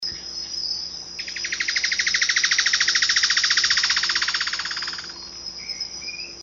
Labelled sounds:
Alagoas Foliage-gleaner (Philydor novaesi)
- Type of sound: song
- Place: Jaqueira Private Reserve, State of Pernambuco, Brazil
- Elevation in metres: 600
- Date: 2007-11-30 07:30